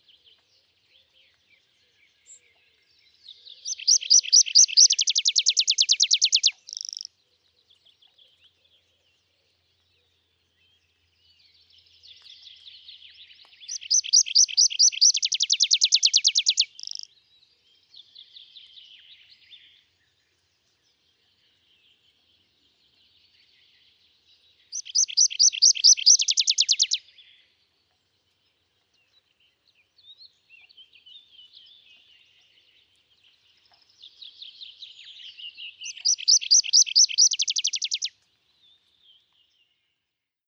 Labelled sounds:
Tree Pipit (Anthus trivialis)
- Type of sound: song